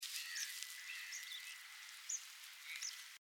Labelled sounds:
Water Pipit (Anthus spinoletta)
- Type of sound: flight call
- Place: International Birding and Research Centre Eilat (IBRCE), Israel
- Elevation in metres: 10
- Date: 2023-01-10 09:30